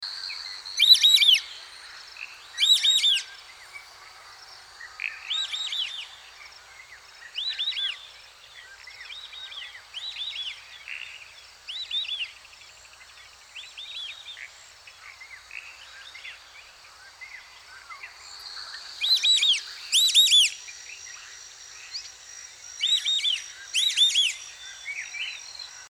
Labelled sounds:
White-faced Whistling Duck (Dendrocygna viduata)
- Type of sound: flight call
- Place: Kamfinsa Area, Copperbelt Province, Zambia
- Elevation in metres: 1200
- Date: 2023-02-09